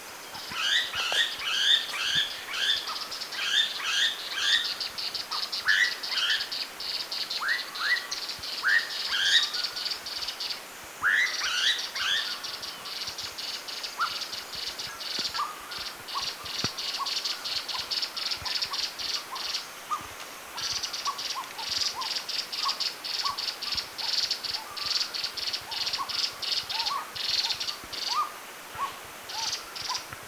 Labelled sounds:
Striated Laughingthrush (Grammatoptila striata)
- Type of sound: call
- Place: below Lama Camp, North slope, India
- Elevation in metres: 2100
- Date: 2017-03-02 06:30